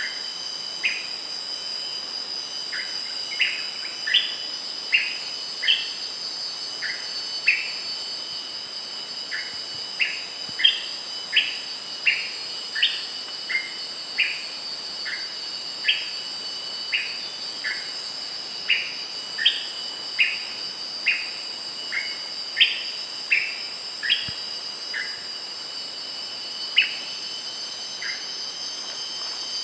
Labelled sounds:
Asian Red-eyed Bulbul (Pycnonotus brunneus)
- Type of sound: song